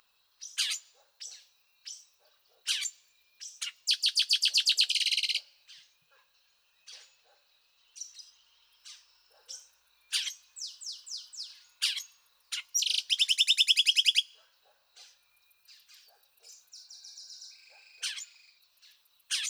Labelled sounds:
White-throated Towhee (Melozone albicollis)
- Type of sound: dawn song
- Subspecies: albicollis
- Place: San Pablo Etla, San Pablo Etla, Oaxaca, Mexico
- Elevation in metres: 2300
- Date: 2023-07-01 05:16
- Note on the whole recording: at night